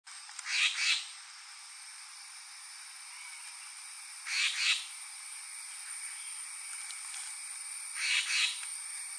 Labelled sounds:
Racket-tailed Treepie (Crypsirina temia)
- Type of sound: call
- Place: Kaeng Krachan National Park, Thailand
- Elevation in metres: 100
- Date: 2018-04-14 14:00